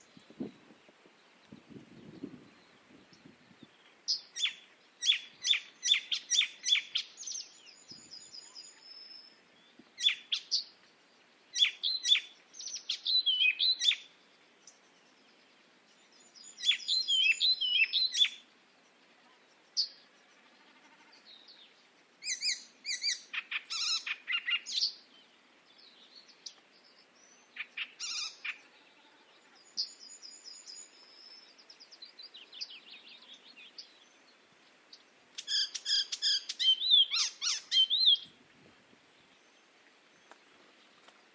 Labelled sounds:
Icterine Warbler (Hippolais icterina)
- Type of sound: song